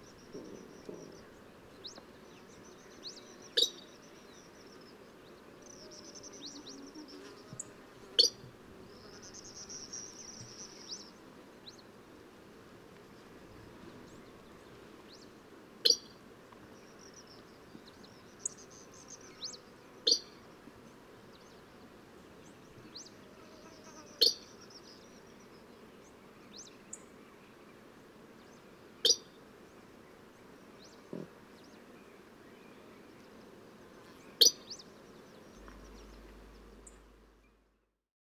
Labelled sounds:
Plumbeous Rail (Pardirallus sanguinolentus)
- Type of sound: call